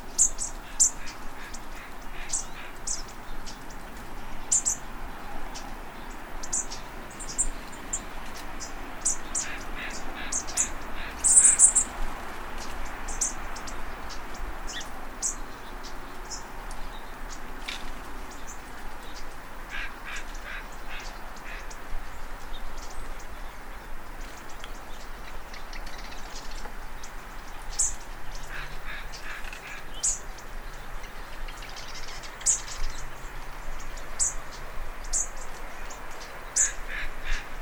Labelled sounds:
American Bushtit (Psaltriparus minimus)
- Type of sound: call